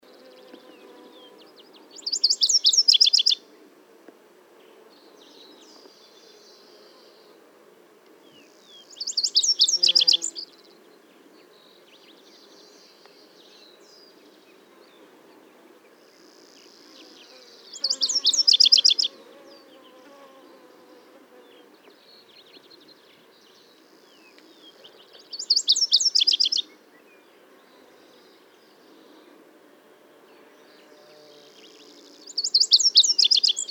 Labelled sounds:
Lazuli Bunting (Passerina amoena)
- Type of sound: song
- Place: Goat Creek, Elko County, Nevada, United States
- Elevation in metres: 2000
- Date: 2019-06-12 07:49